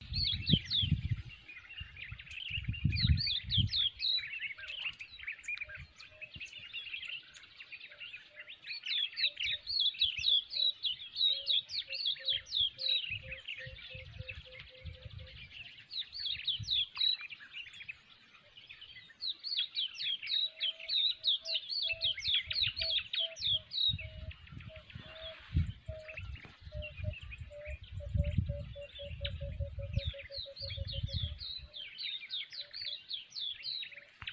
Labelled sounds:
Pale White-eye (Zosterops flavilateralis)
- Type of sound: song
- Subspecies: flavilateralis
- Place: Mandegee farm, oloitoktok, Kenya
- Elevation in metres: 1500
- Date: 2020-12-22 9:02